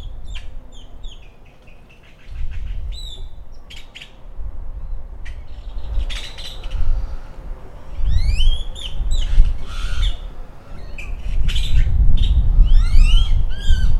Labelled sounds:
Great-tailed Grackle (Quiscalus mexicanus)